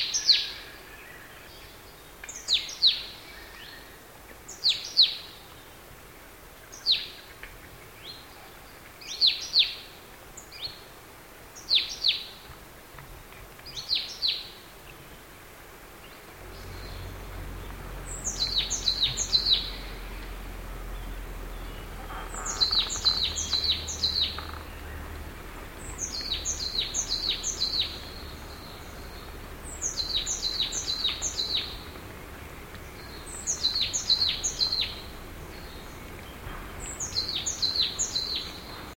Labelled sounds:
African Blue Tit (Cyanistes teneriffae)